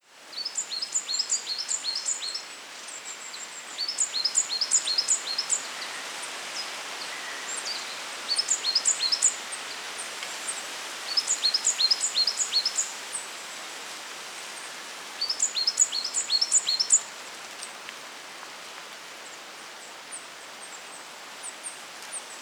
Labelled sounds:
Coal Tit (Periparus ater)
- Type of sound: call, song
- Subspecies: ledouci
- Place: Ain Soltane, Ghardimaou, Jendouba, Tunisia
- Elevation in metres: 900
- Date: 2016-02-23 17:35